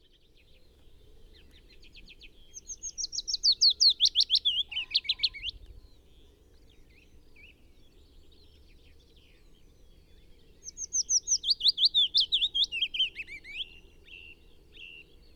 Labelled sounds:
Willow Warbler (Phylloscopus trochilus)
- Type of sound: song
- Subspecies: trochilus
- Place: Ryedale District, (near West Lutton), North Yorkshire, England, United Kingdom
- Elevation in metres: 90
- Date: 2019-04-23 05:40